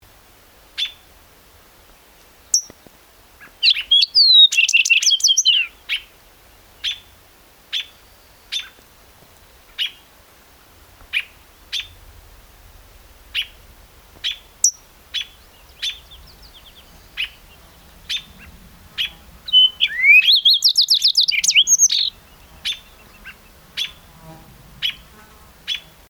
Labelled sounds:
Thick-billed Fox Sparrow (Passerella megarhyncha)
- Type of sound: call, song
- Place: Coleville, Mono County, California, United States
- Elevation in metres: 2500
- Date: 2018-06-20 10:30
- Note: About 10ft away in Mountain mahogany stand